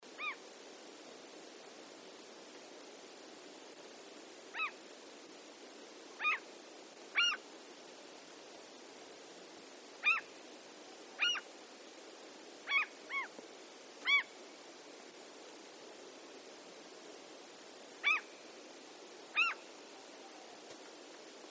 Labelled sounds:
Short-billed Gull (Larus brachyrhynchus)
- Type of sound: call
- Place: Tanada Lake, Wrangell - St. Elias National Park, Alaska, United States
- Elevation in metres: 902
- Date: 2015-05-04 08:50